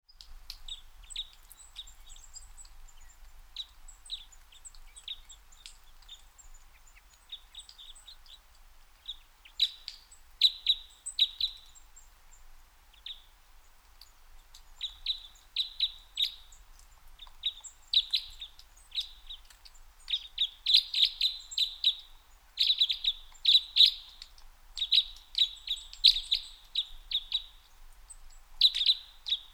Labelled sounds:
Red Crossbill (Loxia curvirostra)
- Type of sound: call, flight call
- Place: Gmina Lipowiec Kościelny, mławski, mazowieckie, Poland
- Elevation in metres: 170
- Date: 2017-01-15 12:30
- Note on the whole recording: Three females (2 individuals type X and 1 individual type C - M.Robb 2000). Birds calling at the top of the larch. Habitat: coniferous forest - larch and pine